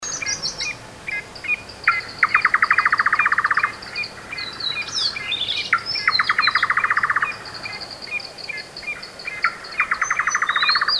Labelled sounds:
Madagascar Nightjar (Caprimulgus madagascariensis)
- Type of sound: song
- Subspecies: madagascariensis
- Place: Parc Mosa, Ifaty, Toliara, Madagascar
- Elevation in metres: 20
- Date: 2013-11-13 05:30